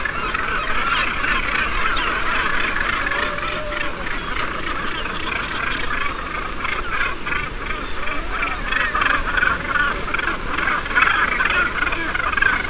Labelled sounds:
Northern Gannet (Morus bassanus)